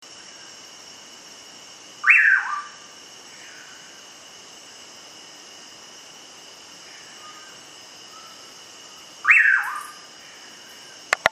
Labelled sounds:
Pauraque (Nyctidromus albicollis)
- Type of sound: alarm call, song
- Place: Porto Estrela, Mato Grosso, Brazil
- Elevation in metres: 230
- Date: 2017-09-05 19:30
- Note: In Brazil Nyctidromus albicollis (Gmelin, 1789) (Piacentini et al., 2015)